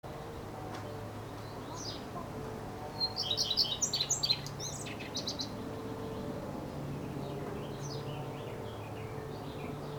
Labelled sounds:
Common Redstart (Phoenicurus phoenicurus)
- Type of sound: song
- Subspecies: phoenicurus
- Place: Viktoriya, gorod Cheboksary, Chuvashia, Russian Federation
- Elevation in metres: 120
- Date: 2019-06-02 16:00